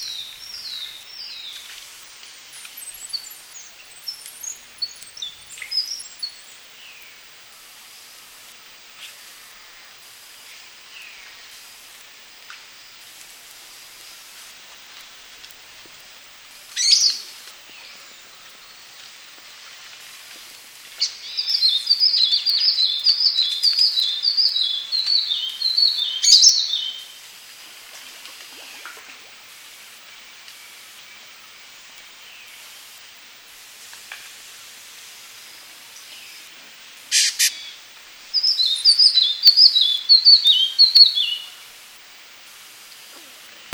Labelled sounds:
Tropical Gnatcatcher (Polioptila plumbea)
- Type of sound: song